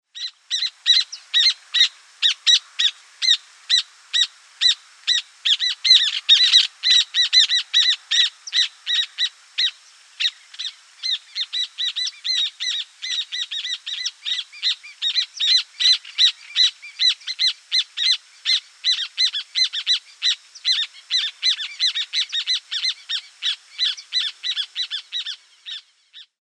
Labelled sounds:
Rufous Hornero (Furnarius rufus)
- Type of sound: song
- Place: Arroyo Maldonado, Uruguay
- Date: 2005-02-19